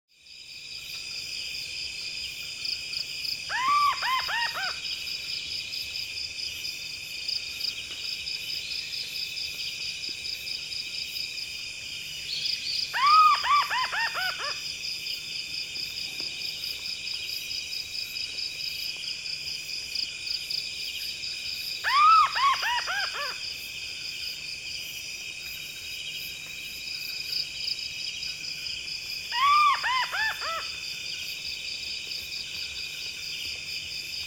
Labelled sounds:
Moluccan Owlet-nightjar (Aegotheles crinifrons)
- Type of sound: alarm call, song
- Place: Lolobata National Park, Binagara Halmahera, Indonesia
- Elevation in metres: 190
- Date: 2015-01-06 21:28
- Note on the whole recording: Wing Sound from flying foxes in the background